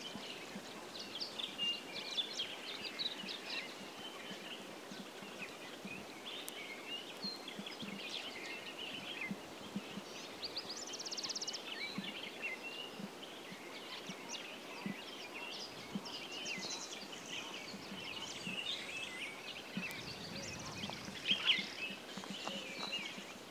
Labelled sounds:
African Red-eyed Bulbul (Pycnonotus nigricans)
- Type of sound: call
- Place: Mooipoort farm, east of Bloemfontein, Bloemfontein, Free State, South Africa
- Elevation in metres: 1500
- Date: 2022-09-02 10:00